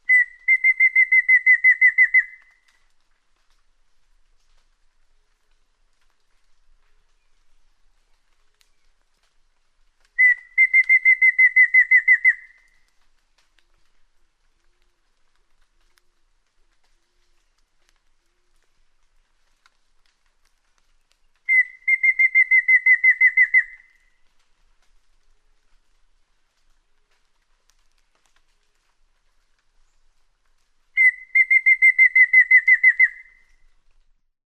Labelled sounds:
Mayan Antthrush (Formicarius moniliger)
- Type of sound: song